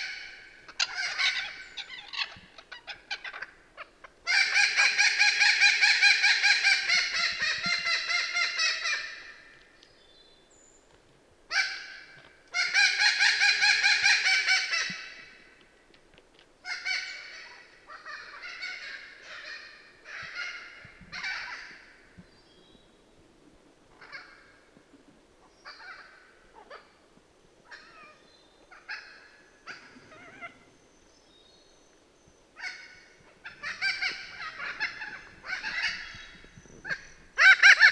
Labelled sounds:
Thick-billed Parrot (Rhynchopsitta pachyrhyncha)
- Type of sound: call